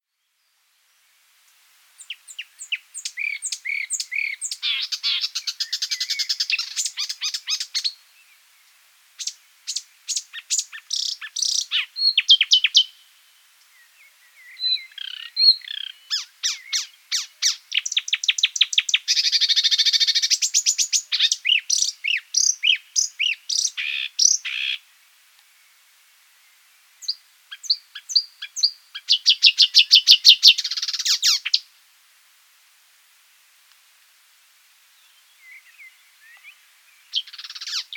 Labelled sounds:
Marsh Warbler (Acrocephalus palustris)
- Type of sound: song
- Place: Ruotila, Kouvola, Kymenlaakso, Finland
- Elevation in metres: 40
- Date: 2020-06-05 22:20